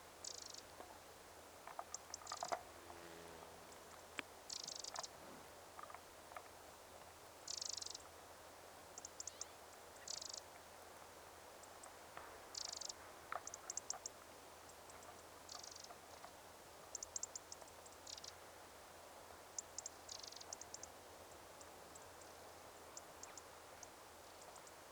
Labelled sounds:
Eurasian Wren (Troglodytes troglodytes)
- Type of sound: alarm call
- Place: Armorique Natural Regional Park (near Ouessant), Finistère, Bretagne, France
- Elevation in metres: 30
- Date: 2018-10-30 09:00